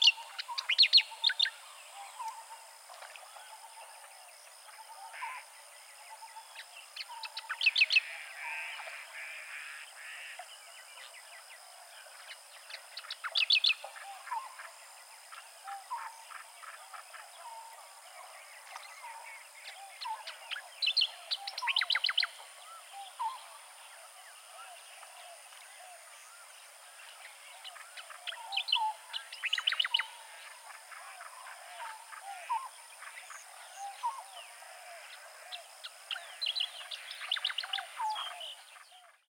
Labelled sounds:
Striated Grassbird (Megalurus palustris)
- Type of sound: song